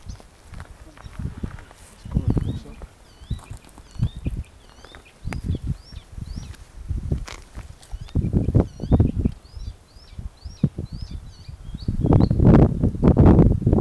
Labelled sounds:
Icterine Warbler (Hippolais icterina)
- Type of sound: song
- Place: Crail, Fife, Scotland, United Kingdom
- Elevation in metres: 10
- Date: 2021-05-22 09:15